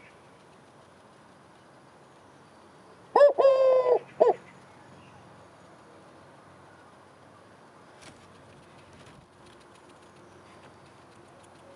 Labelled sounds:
Eurasian Collared Dove (Streptopelia decaocto)